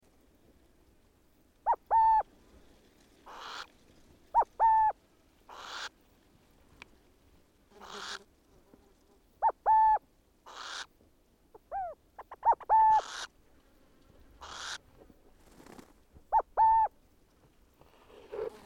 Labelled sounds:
Burrowing Owl (Athene cunicularia)
- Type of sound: song
- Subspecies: rostrata
- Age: adult
- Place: Isla Clarion, Mexico
- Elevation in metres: 10
- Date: 2022-03-11 09:00